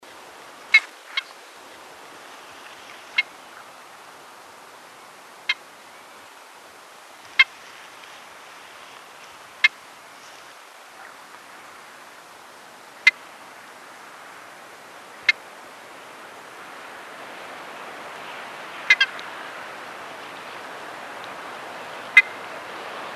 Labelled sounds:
Black-faced Ibis (Theristicus melanopis)
- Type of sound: flight call
- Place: Río Chepu, Isla Grande de Chiloé, Ancud, Llanquihue, Los Lagos, Chile
- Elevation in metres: 3
- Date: 2020-02-28 20:10
- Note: DCB 803-12